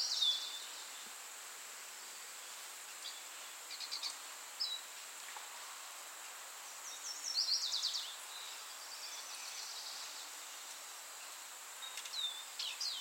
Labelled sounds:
Lesser Goldfinch (Spinus psaltria)
- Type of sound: song